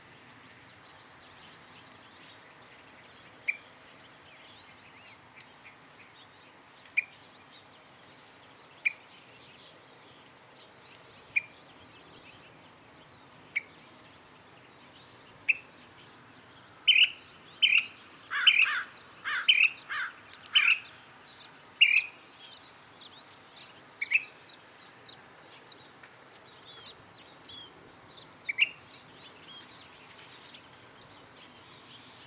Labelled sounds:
Ash-throated Flycatcher (Myiarchus cinerascens)
- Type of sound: call